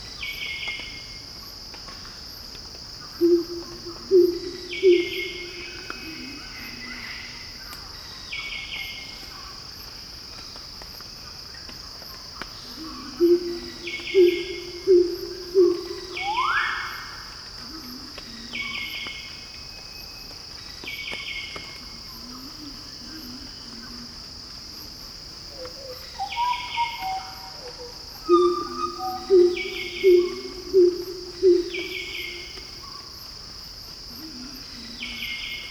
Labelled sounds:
Ivory-billed Coucal (Centropus menbeki)
- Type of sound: song